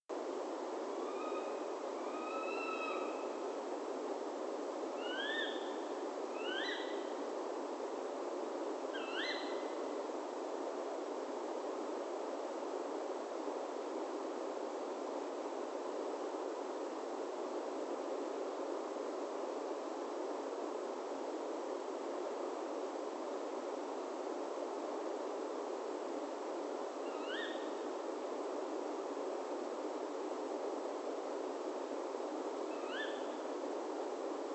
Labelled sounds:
Tawny Owl (Strix aluco)
- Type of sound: call